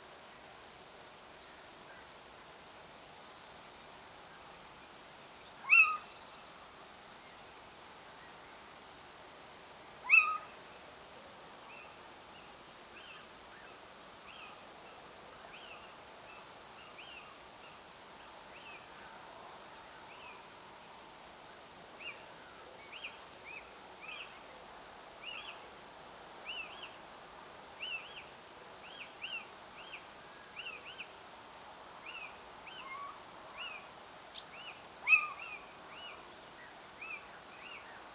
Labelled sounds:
Little Owl (Athene noctua)